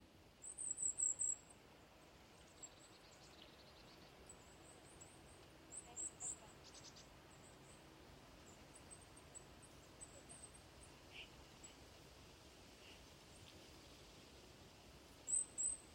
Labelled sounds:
Goldcrest (Regulus regulus)
- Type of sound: call
- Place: Värmdö, Stockholms län, Sweden
- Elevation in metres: 30
- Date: 2021-10-20 16:03
- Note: Single spruces in garden area next to a mixed forest close to an old forest clearing